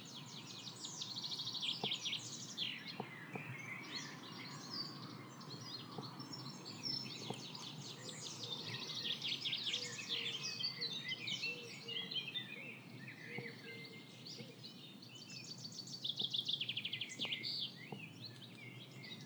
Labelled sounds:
Eurasian Blackcap (Sylvia atricapilla)